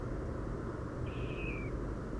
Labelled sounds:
Water Rail (Rallus aquaticus)
- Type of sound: nocturnal flight call
- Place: Saint-Junien, Haute-Vienne, Nouvelle-Aquitaine, France
- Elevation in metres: 220
- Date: 2022-03-24 22:07